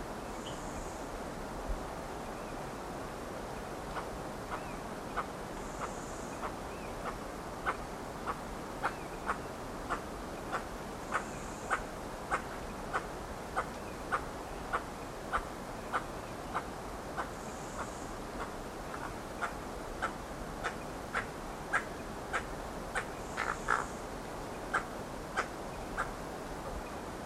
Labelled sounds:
White-throated Toucanet (Aulacorhynchus albivitta)
- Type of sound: song